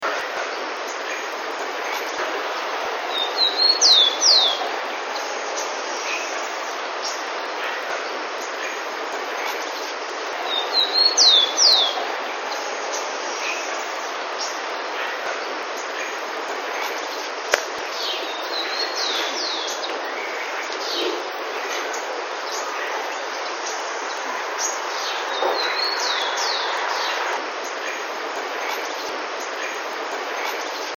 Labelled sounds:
Rufous-collared Sparrow (Zonotrichia capensis)
- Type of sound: song
- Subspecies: subtorquata
- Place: Pousada Recanto dos Passaros, Ubatuba - SP, Brazil
- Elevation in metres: 10
- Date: 2010-09-18 08:40